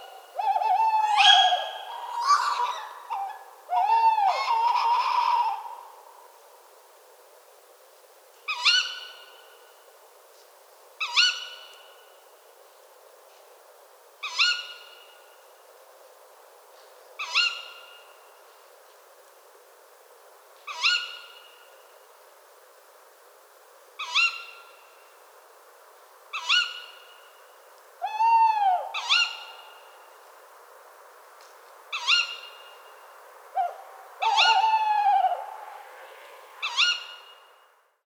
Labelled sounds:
Tawny Owl (Strix aluco)